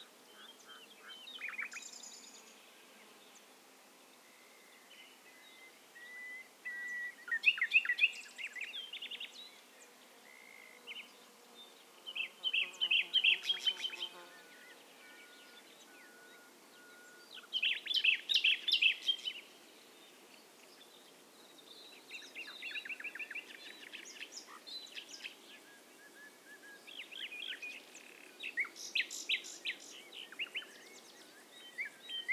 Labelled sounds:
Common Nightingale (Luscinia megarhynchos)
- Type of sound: song